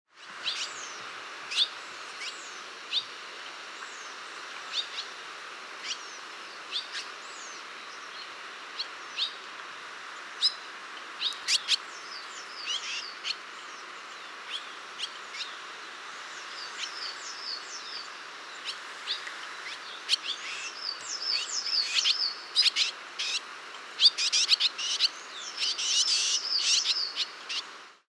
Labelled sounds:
Angolan Swallow (Hirundo angolensis)